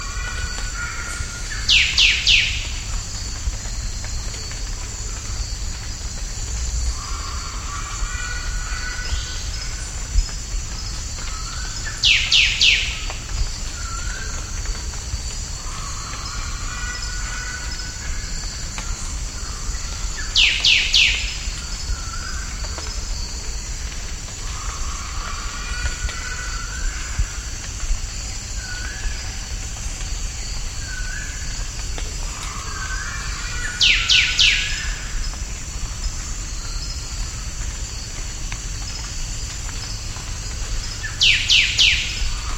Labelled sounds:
Sooty Thicket Fantail (Rhipidura threnothorax)
- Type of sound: song
- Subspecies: threnothorax
- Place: Kuala Kencana, Freeport, Papua, Indonesia
- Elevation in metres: 100
- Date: 1997-01-23 06:36